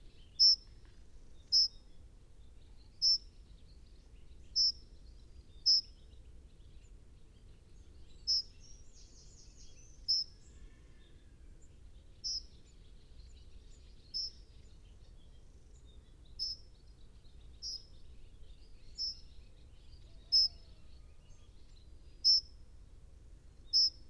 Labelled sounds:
Dunnock (Prunella modularis)
- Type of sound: call